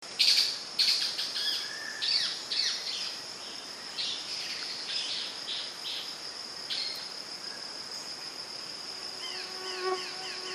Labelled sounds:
Pale-browed Treehunter (Cichlocolaptes leucophrus)
- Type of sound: call
- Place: Orleans, Santa Catarina, Brazil
- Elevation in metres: 350
- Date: 2013-01-17 14:00